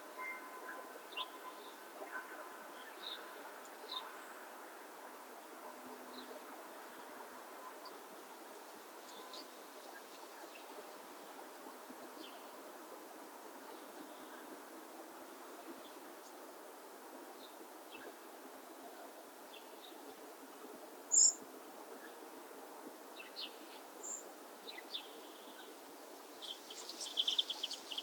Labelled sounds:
Common Blackbird (Turdus merula)
- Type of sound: call